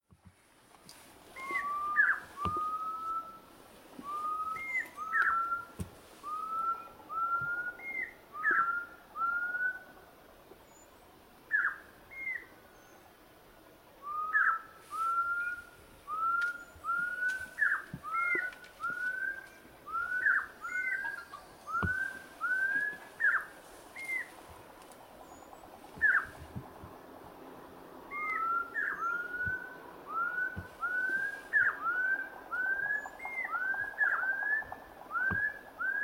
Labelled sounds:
White-necklaced Partridge (Arborophila gingica)
- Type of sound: song
- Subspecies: gingica
- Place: Sanming Shi, Fujian Sheng, China
- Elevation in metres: 1000
- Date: 2017-02-19 09:30
- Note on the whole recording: Noise slightly reduced, volume slightly increased